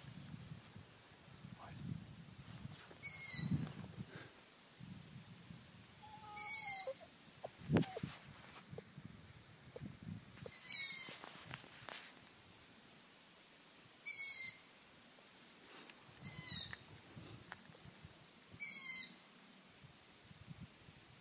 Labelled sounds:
Long-eared Owl (Asio otus)
- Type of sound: begging call